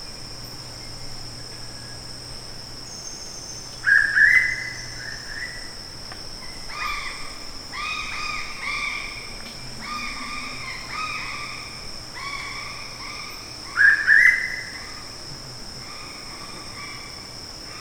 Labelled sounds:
Hooded Pitta (Pitta sordida)
- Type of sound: song